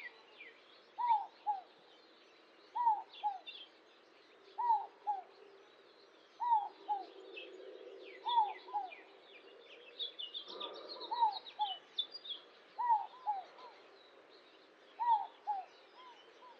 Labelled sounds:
Inca Dove (Columbina inca)
- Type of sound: song